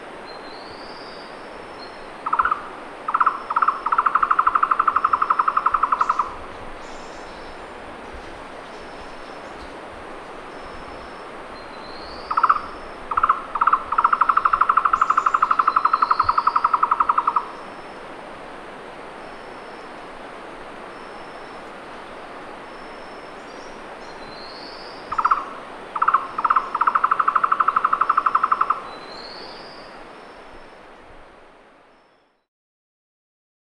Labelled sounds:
Flame-fronted Barbet (Psilopogon armillaris)
- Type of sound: song